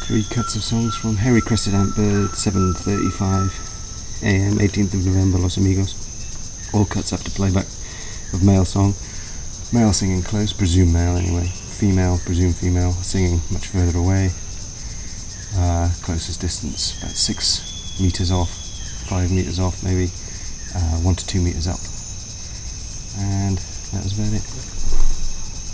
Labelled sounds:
Hairy-crested Antbird (Rhegmatorhina melanosticta)
- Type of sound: song